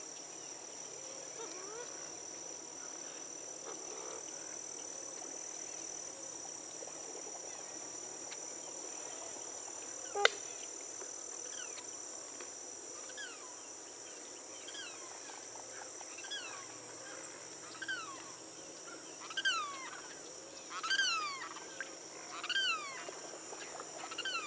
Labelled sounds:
Great Blue Heron (Ardea herodias)
- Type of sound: call